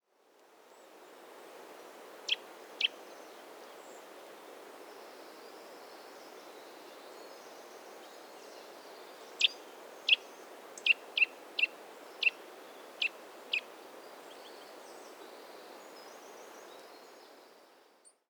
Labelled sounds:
Eurasian Nuthatch (Sitta europaea)
- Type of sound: call
- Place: Aiaste, Kanepi Parish, Põlva maakond, Estonia
- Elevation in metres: 190
- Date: 2023-07-16 06:30